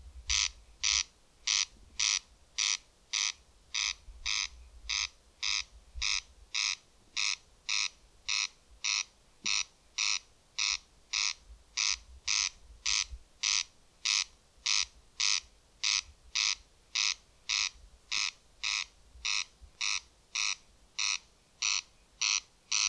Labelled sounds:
Corn Crake (Crex crex)
- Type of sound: song